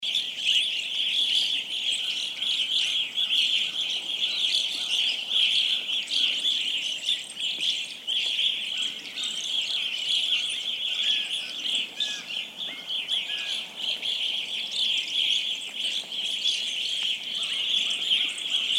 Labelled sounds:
Evening Grosbeak (Hesperiphona vespertina)
- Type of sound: call
- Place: DeRuyter (near Georgetown), Madison County, New York, United States
- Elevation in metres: 500
- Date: 2019-03-09 10:00
- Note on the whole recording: There were about forty birds in the trees and many were calling excitedly